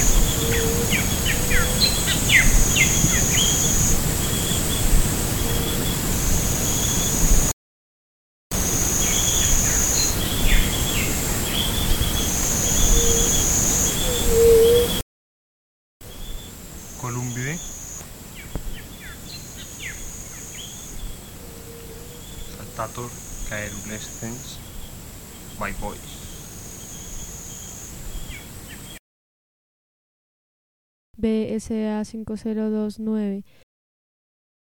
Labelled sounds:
Olivaceous Saltator (Saltator olivascens)